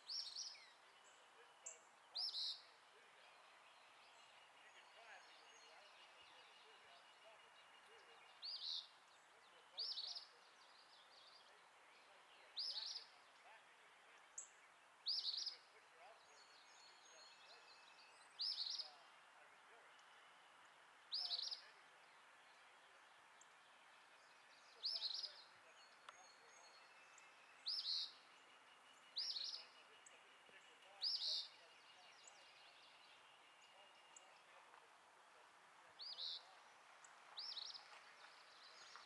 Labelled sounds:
Eastern Phoebe (Sayornis phoebe)
- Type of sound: song